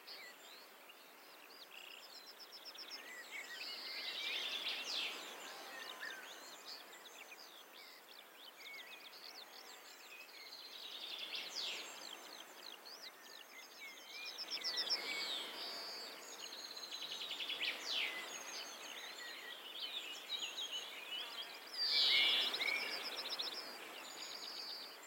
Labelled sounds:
Eurasian Skylark (Alauda arvensis)
- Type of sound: song